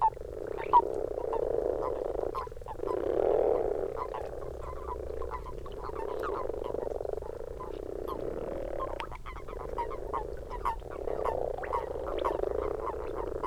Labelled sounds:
Common Frog (Rana temporaria)
- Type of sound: advertisement call